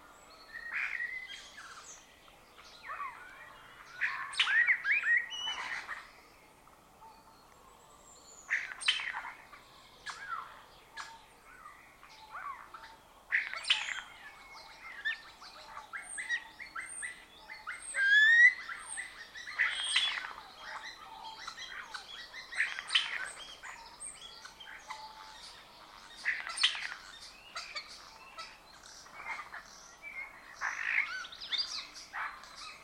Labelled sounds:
Common Starling (Sturnus vulgaris)
- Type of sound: song